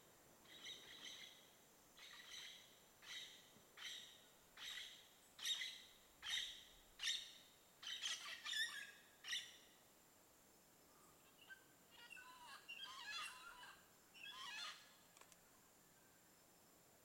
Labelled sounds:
Southern Mealy Amazon (Amazona farinosa)
- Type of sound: song
- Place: La Chocoana, Guachalito, Nuquí, Chocó, Colombia
- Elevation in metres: 30
- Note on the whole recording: Inside forest. One of those great and crazy songs of lowland Colombia. A pair seen well, just above us in the canopy